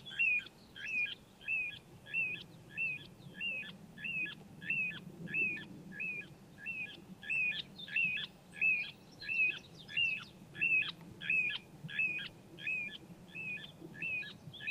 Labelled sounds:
Little Ringed Plover (Charadrius dubius)